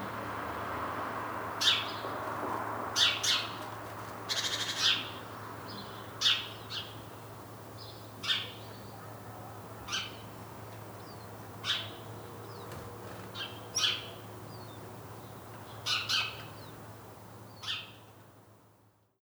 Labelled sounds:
House Sparrow (Passer domesticus)
- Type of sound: call